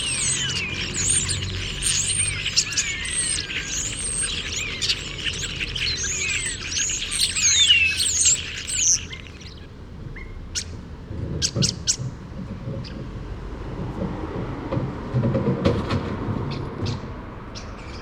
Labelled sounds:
Common Starling (Sturnus vulgaris)
- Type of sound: song